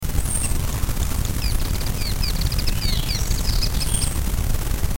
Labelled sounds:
Spot-fronted Swift (Cypseloides cherriei)
- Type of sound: flight call
- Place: Reserva Las Grallarias, Mindo, Pichincha, Ecuador
- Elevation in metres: 2000
- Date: 2009-08-17 9:00
- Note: Flock of about 30 birds